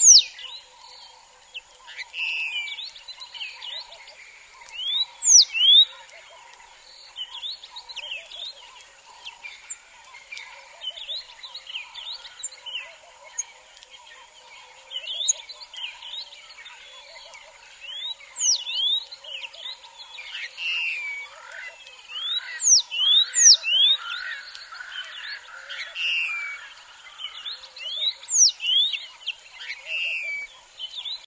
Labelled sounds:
Golden-breasted Bunting (Emberiza flaviventris)
- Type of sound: call